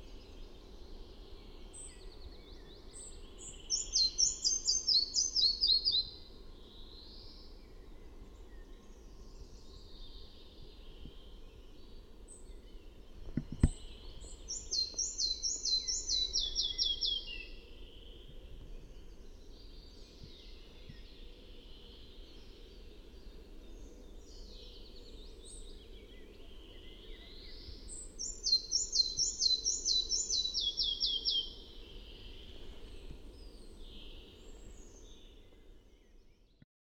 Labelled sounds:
Red-breasted Flycatcher (Ficedula parva)
- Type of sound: song